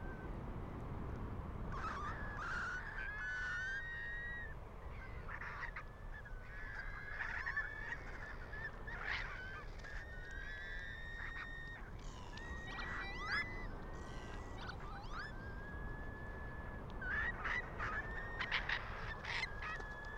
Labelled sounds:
Eurasian Whimbrel (Numenius phaeopus)
- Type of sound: call